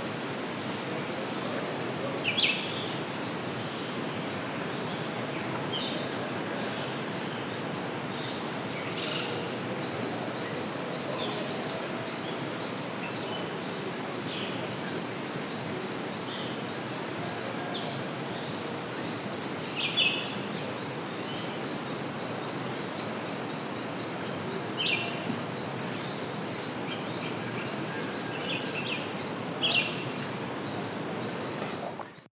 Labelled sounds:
Chivi Vireo (Vireo chivi)